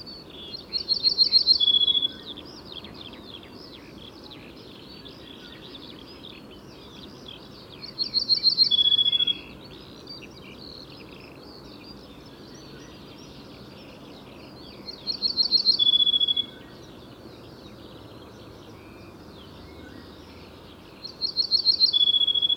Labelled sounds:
Ortolan Bunting (Emberiza hortulana)
- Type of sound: song